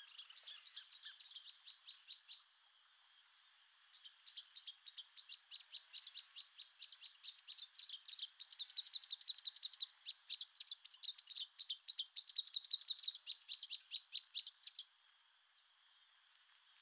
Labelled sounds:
Rufous-capped Warbler (Basileuterus rufifrons)
- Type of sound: song